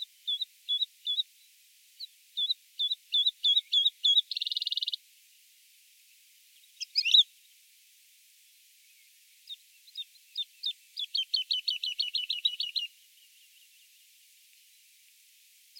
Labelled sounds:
Woodlark (Lullula arborea)
- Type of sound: song